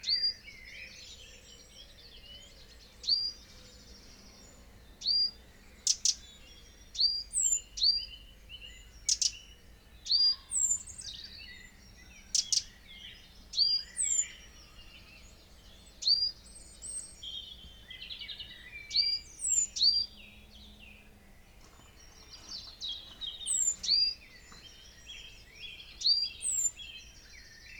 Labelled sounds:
Coal Tit (Periparus ater)
- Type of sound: call
- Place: Ryedale District (near Helperthorpe), North Yorkshire, England, United Kingdom
- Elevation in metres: 80
- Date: 2018-04-16 05:45
- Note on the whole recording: Coal tit call ... not filtered ... binaural dummy head ... background noise ... recorded close to a possible nest site